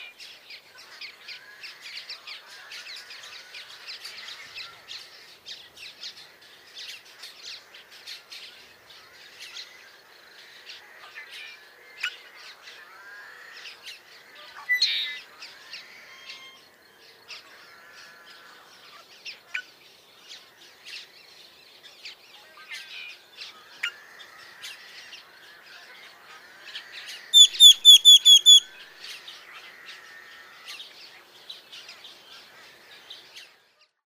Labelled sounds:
Great-tailed Grackle (Quiscalus mexicanus)